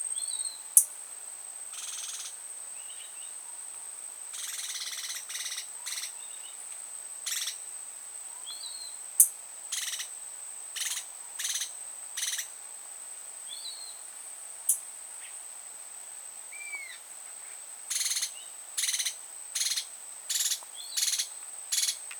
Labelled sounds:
Orange-billed Sparrow (Arremon aurantiirostris)
- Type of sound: alarm call, call
- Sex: female, male
- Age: juvenile
- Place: Playa de Oro, Esmeraldas Province, Ecuador
- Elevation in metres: 160
- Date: 2012-03-23 13:26
- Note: high pitched (typical) call given by a young bird, additionally the hard rattles given by warning adults, all birds seen